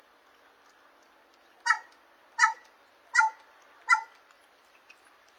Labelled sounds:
Carrion Crow (Corvus corone)
- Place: Noordbroek, Midden-Groningen, Groningen, Netherlands
- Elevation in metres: 0
- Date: 2021-05-10 13:00
- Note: Heared this bird a lot of times (all year long), never seen it. Usualy 4 (sometimes 3 or 5) times in a row